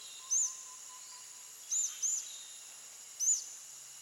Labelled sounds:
Brown Barbet (Caloramphus fuliginosus)
- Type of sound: call
- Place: Rainforest Discovery Center, Sepilok, Sabah, Borneo, Malaysia
- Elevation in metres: 20
- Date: 2022-09-12 08:13